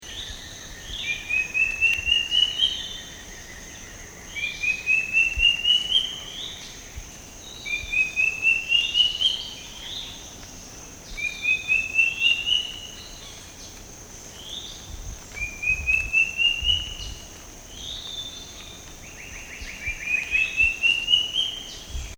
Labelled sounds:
Square-tailed Drongo-Cuckoo (Surniculus lugubris)
- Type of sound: song
- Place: Danum Valley Field Centre, Danum Valley, Sabah, Borneo, Malaysia